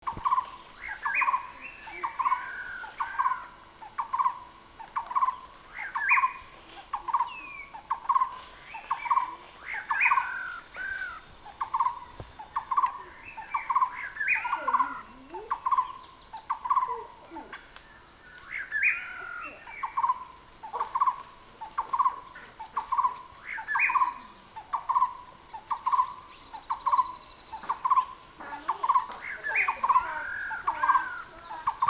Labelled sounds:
Black-browed Barbet (Psilopogon oorti)
- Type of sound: song
- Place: Bukit Fraser, border of Pahang and Selangor, Malaysia
- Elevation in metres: 1250
- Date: 2009-09-25 15:45